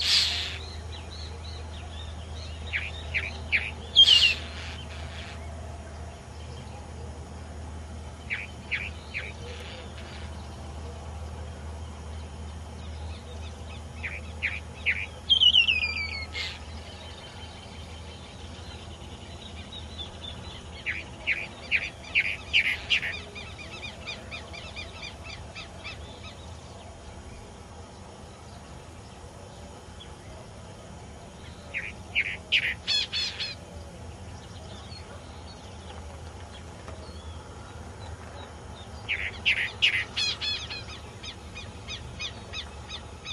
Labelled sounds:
Chalk-browed Mockingbird (Mimus saturninus)
- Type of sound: song